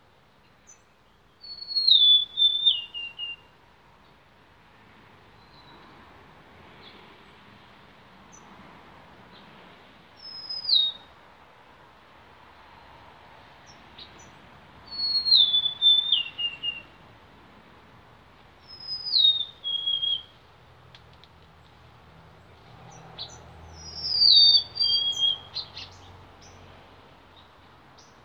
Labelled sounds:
Golden-crowned Sparrow (Zonotrichia atricapilla)
- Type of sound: song